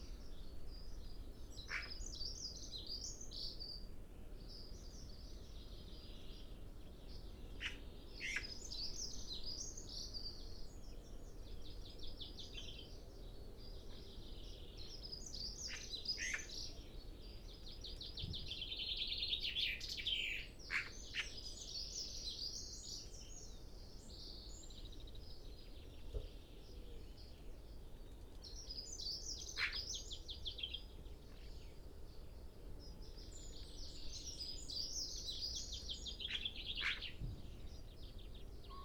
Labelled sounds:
Eurasian Magpie (Pica pica)
- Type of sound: call